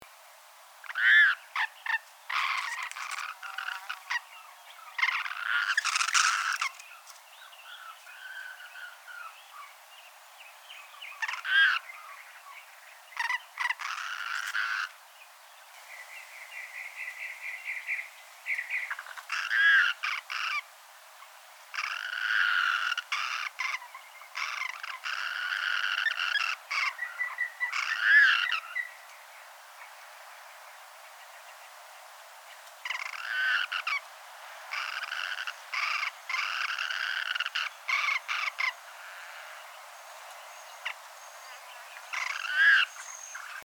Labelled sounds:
Cassin's Kingbird (Tyrannus vociferans)
- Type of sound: call
- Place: Guadalupe Mountains National Park, Culberson Co., Texas, United States
- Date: 2009-05-09 17:00